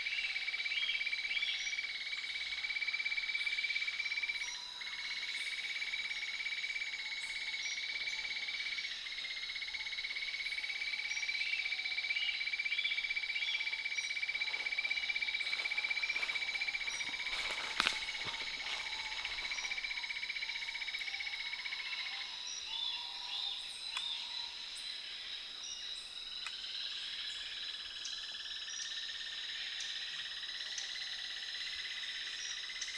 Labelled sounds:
Chestnut-winged Hookbill (Ancistrops strigilatus)